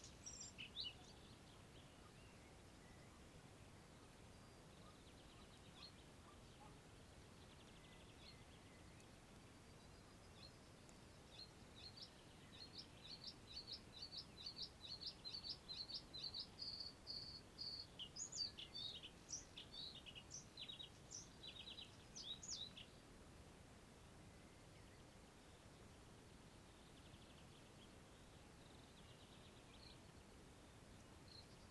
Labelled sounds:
Bluethroat (Luscinia svecica)
- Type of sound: song